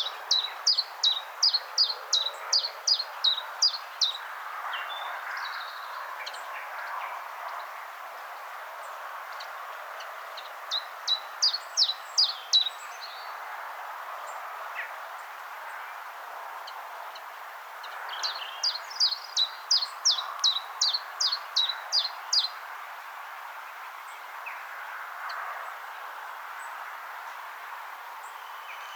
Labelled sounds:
Common Chiffchaff (Phylloscopus collybita)
- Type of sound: song